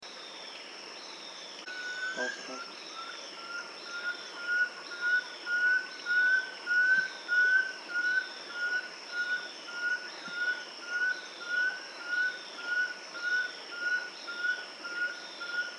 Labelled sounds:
Uniform Crake (Amaurolimnas concolor)
- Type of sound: song
- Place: Reserva Ecológica dos Petroleiros, Tinguá, Nova Iguaçu, RJ, Brazil
- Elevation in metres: 100
- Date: 2013-04-18 18:00